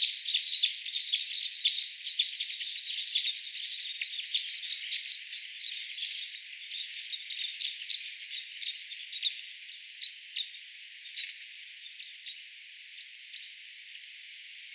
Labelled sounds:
Red Crossbill (Loxia curvirostra)
- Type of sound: song